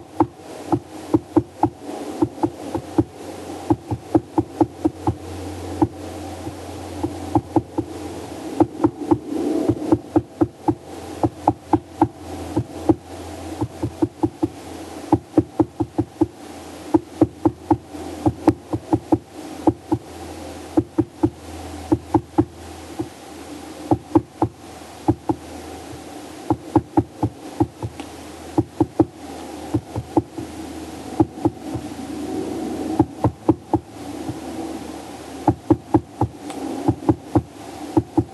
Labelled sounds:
Black Woodpecker (Dryocopus martius)
- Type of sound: drumming